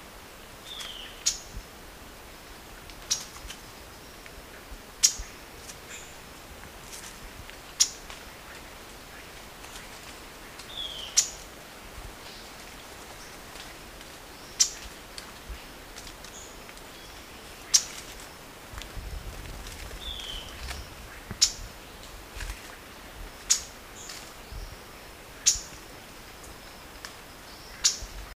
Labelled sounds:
Black-goggled Tanager (Trichothraupis melanops)
- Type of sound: call